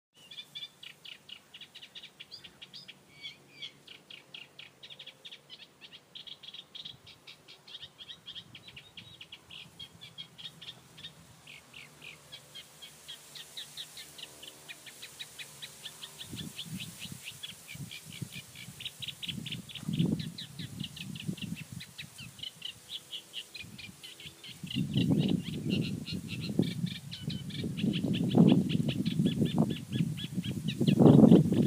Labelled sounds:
Eurasian Reed Warbler (Acrocephalus scirpaceus)
- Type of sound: song
- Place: Llanelli Rural (near Llanelli), Carmarthenshire, Wales, United Kingdom
- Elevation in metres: 10
- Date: 2016-07-03 10:00
- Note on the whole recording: Bird singing from dense vegetation and bushes. Changes volume and song output around one minute mark